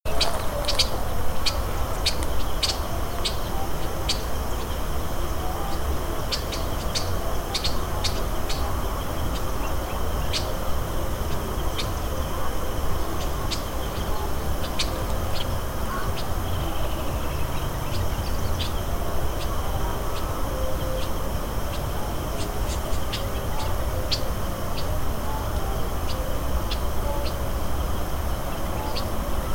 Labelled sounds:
Holub's Golden Weaver (Ploceus xanthops)
- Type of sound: call
- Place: Kitwe Tailings Dam, Kitwe, Copperbelt, Zambia
- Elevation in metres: 1200
- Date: 2013-10-31 17:30